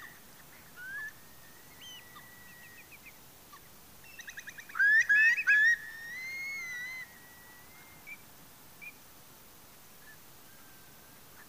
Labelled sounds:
Eurasian Curlew (Numenius arquata)
- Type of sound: nocturnal flight call